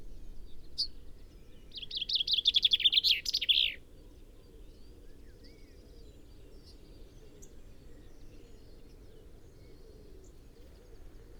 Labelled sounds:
Common Chaffinch (Fringilla coelebs)
- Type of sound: song
- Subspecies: coelebs
- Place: Ryedale District (near Helperthorpe), North Yorkshire, England, United Kingdom
- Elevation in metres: 80
- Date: 2022-05-11 05:16